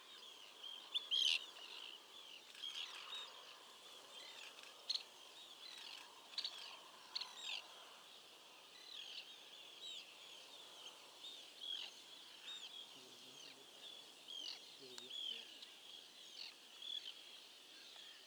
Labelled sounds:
Red-necked Phalarope (Phalaropus lobatus)